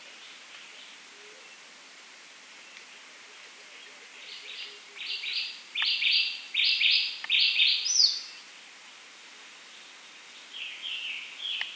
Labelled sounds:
Evergreen Forest Warbler (Bradypterus lopezi)